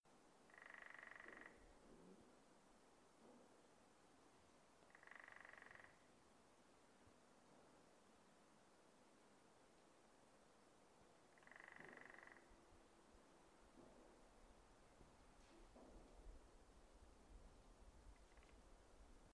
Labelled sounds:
Downy Woodpecker (Dryobates pubescens)
- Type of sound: drumming
- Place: Québec, Québec, Canada
- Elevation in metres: 130
- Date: 2019-02-20 10:30